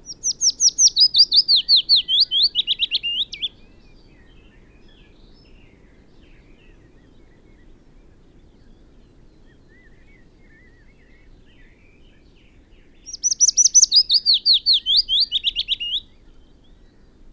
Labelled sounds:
Willow Warbler (Phylloscopus trochilus)
- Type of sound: song